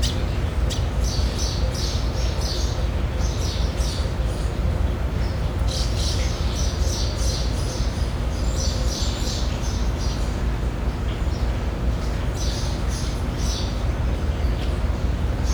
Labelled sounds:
Palmchat (Dulus dominicus)
- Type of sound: call